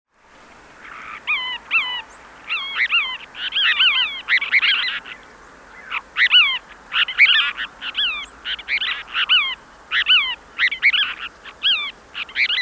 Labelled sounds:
Cassin's Kingbird (Tyrannus vociferans)
- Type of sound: song
- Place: Otay Lakes, San Diego Co., California, United States
- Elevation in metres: 140
- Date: 2012-12-10 07:52
- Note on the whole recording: it wasn't dawn but this is the same as the dawn song